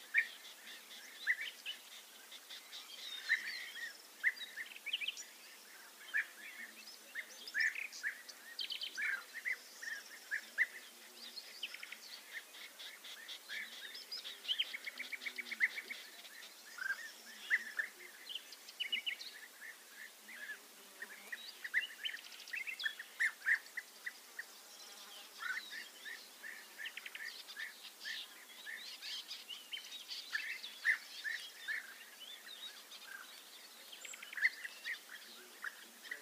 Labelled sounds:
European Bee-eater (Merops apiaster)